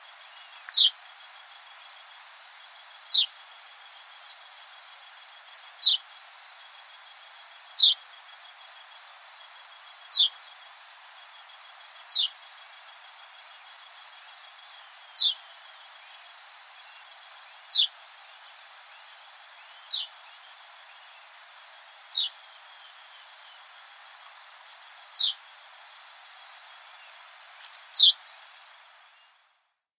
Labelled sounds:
Southern Yellowthroat (Geothlypis velata)
- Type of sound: call
- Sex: male
- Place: Parque Estadual Intervales, SP, Brazil
- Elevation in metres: 800
- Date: 2016-09-11 06:30